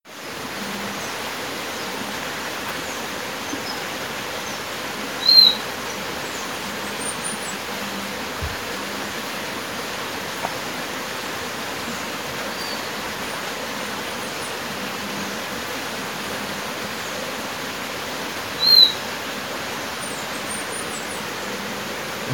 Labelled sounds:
Hooded Antpitta (Grallaricula cucullata)
- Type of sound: call
- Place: Parque Regional Ucumari--sector Otun-Cedral, Colombia
- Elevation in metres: 2000
- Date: 2019-03-03 06:11